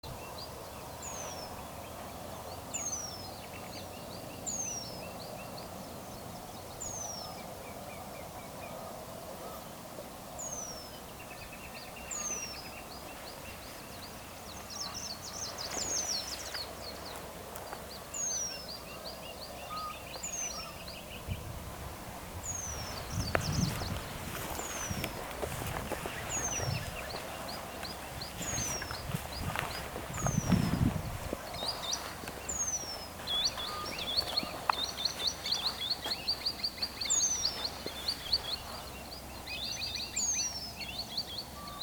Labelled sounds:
White-crowned Penduline Tit (Remiz coronatus)
- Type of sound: call
- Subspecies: coronatus
- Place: Shieli District, Kyzylorda Province, Kazakhstan
- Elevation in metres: 140
- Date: 2014-05-02 07:00